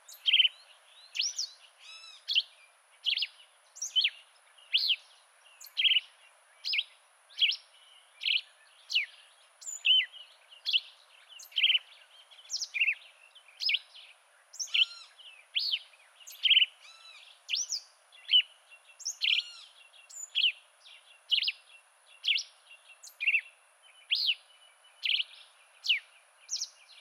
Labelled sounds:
Yellow-green Vireo (Vireo flavoviridis)
- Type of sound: song